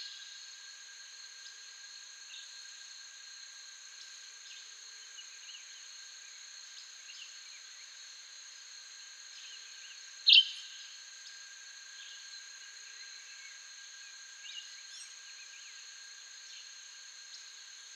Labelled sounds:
Yellow-green Vireo (Vireo flavoviridis)
- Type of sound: song